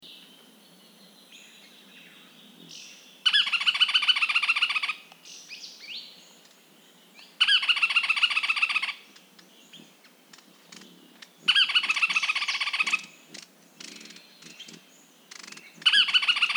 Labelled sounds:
White-eyed Foliage-gleaner (Automolus leucophthalmus)
- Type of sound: song
- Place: Reserva Ecológica dos Petroleiros, Tinguá, Nova Iguaçu, RJ, Brazil
- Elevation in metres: 120
- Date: 2016-10-09 08:00
- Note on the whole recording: RPPN Sindipetro Caxias, Tingua